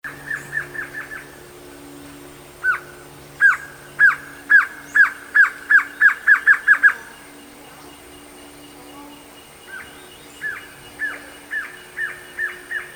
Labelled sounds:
Glossy Antshrike (Sakesphorus luctuosus)
- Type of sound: song
- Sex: female, male
- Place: Cristalino Jungle Lodge, Alta Floresta, Mato Grosso, Brazil
- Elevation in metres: 260
- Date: 2018-10-22 10:00
- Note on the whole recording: About 25ft away in shrubby, flooded vegetation along river. Male sings at ~0:02, 0:19 and 0:35, other songs are from presumed female hidden in bushes. Male was seen and this pair is regular here